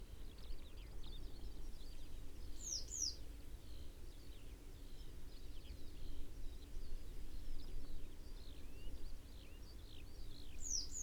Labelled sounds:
Western Yellow Wagtail (Motacilla flava)
- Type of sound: call, flight call
- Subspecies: flavissima
- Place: Ryedale District (near West Lutton), North Yorkshire, England, United Kingdom
- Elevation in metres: 120
- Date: 2021-06-03 06:55